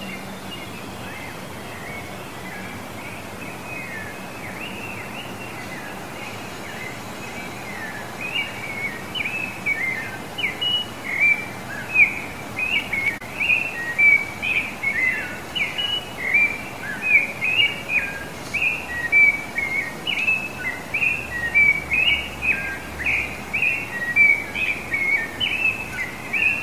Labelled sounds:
Rufous-bellied Thrush (Turdus rufiventris)
- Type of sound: song